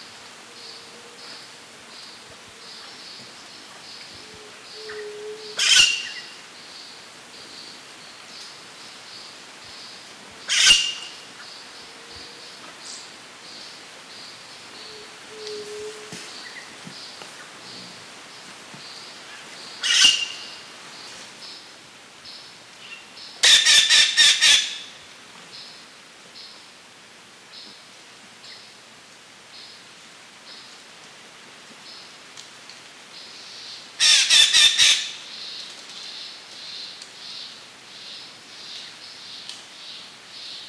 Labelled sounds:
Mexican Cacique (Cassiculus melanicterus)
- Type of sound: call